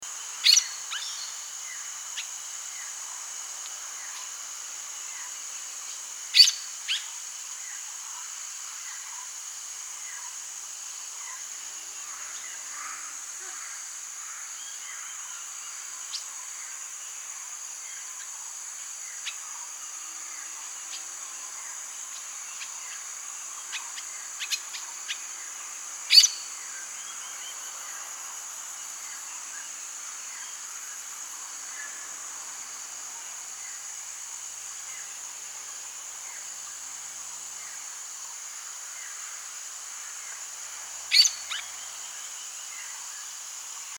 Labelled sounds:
Rufous-bellied Swallow (Cecropis badia)
- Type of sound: call
- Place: Base of Old road to Fraser's Hill. The Gap, Pahang, Malaysia
- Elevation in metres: 900
- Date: 2016-08-29 18:22